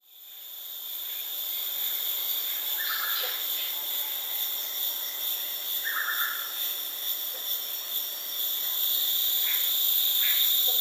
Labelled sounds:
Great Slaty Woodpecker (Mulleripicus pulverulentus)
- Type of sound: call
- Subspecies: harterti
- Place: Taman Negara, Pahang, Malaysia
- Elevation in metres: 100
- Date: 2023-08-29 10:30